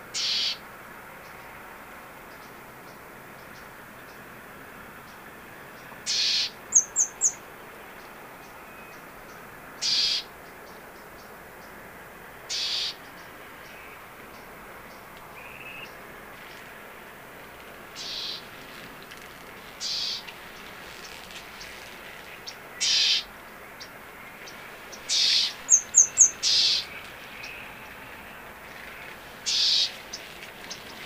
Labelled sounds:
Black-tailed Gnatcatcher (Polioptila melanura)
- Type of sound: song